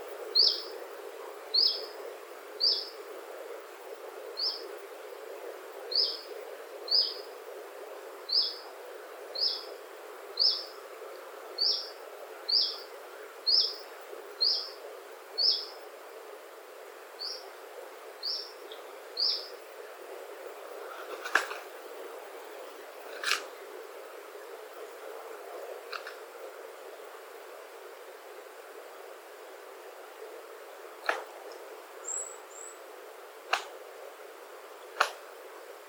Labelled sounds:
Common Chiffchaff (Phylloscopus collybita)
- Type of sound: call